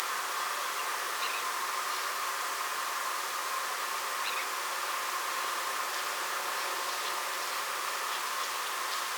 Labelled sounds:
Sandwich Tern (Thalasseus sandvicensis)
- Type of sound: nocturnal flight call
- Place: Premià de Mar, Spain
- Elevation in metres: 0
- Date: 2021-04-12 22:00